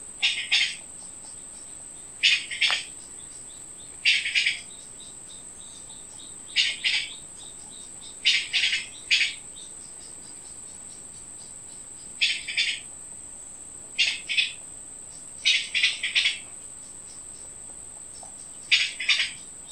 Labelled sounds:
Bay Woodpecker (Blythipicus pyrrhotis)
- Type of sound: call
- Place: Si Satchanalai National Park (near Ban Kaeng), Si Satchanalai District, Sukhothai, Thailand
- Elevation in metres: 650
- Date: 2020-10-06 15:00